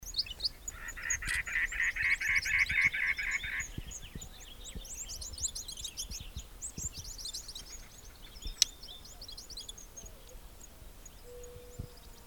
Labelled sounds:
Cactus Wren (Campylorhynchus brunneicapillus)
- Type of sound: call, song
- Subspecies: bryanti
- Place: San Telmo, Baja California, Mexico
- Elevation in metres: 200
- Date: 2006-05-08
- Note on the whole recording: individual No 3